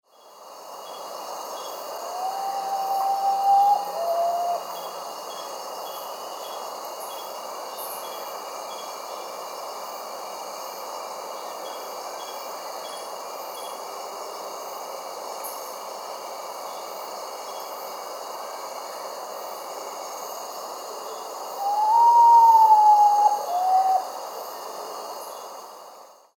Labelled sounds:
Common Potoo (Nyctibius griseus)
- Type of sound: song
- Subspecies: panamensis
- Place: Esmeraldas: Awacachi Biological Corridor, Río Tululví area, Ecuador
- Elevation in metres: 320